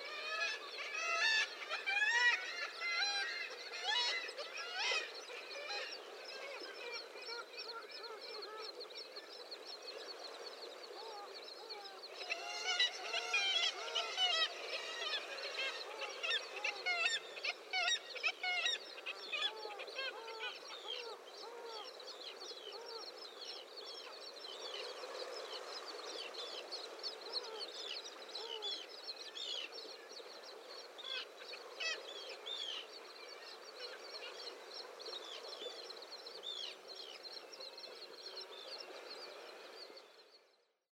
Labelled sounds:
Black-legged Kittiwake (Rissa tridactyla)
- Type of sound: call